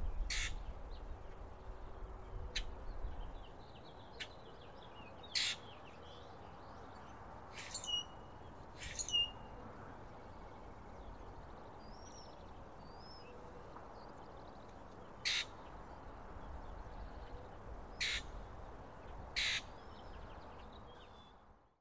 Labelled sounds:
Common Grackle (Quiscalus quiscula)